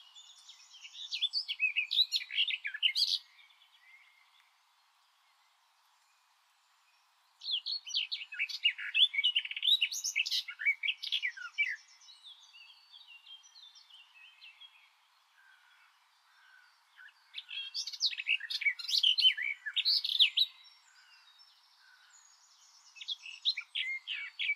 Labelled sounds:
Garden Warbler (Sylvia borin)
- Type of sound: song
- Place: Dahme-Spreewald (near Heidesee), Brandenburg, Germany
- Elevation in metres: 40
- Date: 2020-04-30 05:23